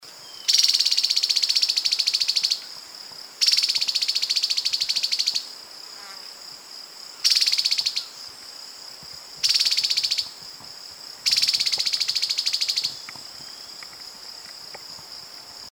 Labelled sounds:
Grey-bellied Antbird (Ammonastes pelzelni)
- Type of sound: call
- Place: Mitú Cachiveira, Mitú, Colombia
- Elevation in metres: 190
- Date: 2014-02-18